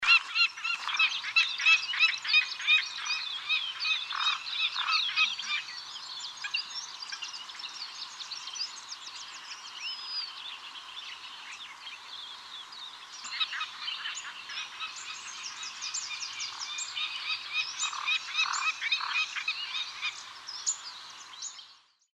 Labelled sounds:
Peregrine Falcon (Falco peregrinus)